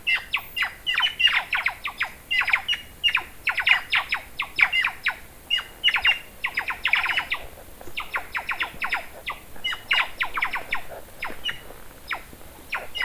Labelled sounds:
Plush-crested Jay (Cyanocorax chrysops)
- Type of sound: chorus